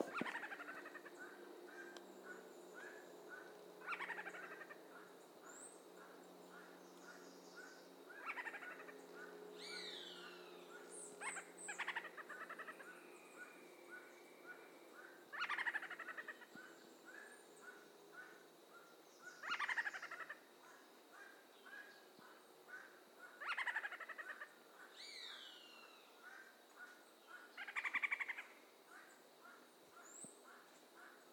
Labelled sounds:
Golden-headed Quetzal (Pharomachrus auriceps)
- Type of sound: alarm call
- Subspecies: auriceps
- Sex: male
- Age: adult
- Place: Nanegalito (near Tandayapa), Distrito Metropolitano de Quito, Pichincha, Ecuador
- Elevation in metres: 1700
- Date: 2023-09-12 07:30